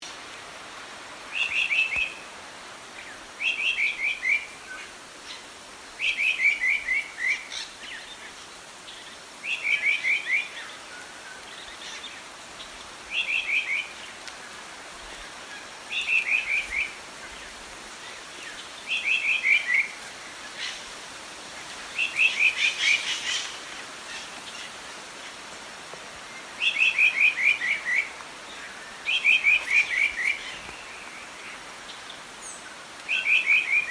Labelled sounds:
Pale-breasted Thrush (Turdus leucomelas)
- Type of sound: song
- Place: Parque Provincial Cruce Caballero, San Pedro, Misiones, Argentina
- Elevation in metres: 650
- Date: 2016-12-05 16:00
- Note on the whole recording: Singing from about 20ft up in a tree along edge of trail through Araucaria forest. Amplified and 96hz high pass filter with Audacity